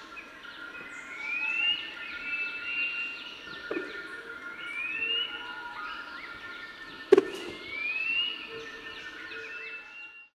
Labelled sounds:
Green-breasted Pitta (Pitta reichenowi)
- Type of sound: display